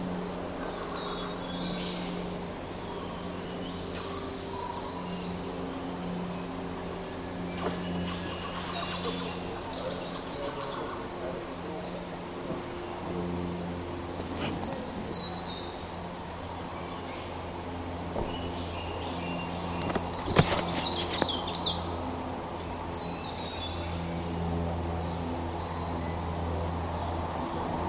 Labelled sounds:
Atherton Scrubwren (Sericornis keri)
- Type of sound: plane
- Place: Upper Barron, Tablelands Regional, Queensland, Australia
- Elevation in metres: 950
- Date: 2020-09-26 10:00
- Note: A couple of calls from Atherton Scrubwren